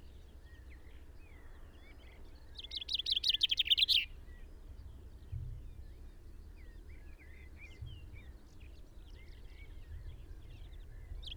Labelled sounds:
Common Chaffinch (Fringilla coelebs)
- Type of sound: song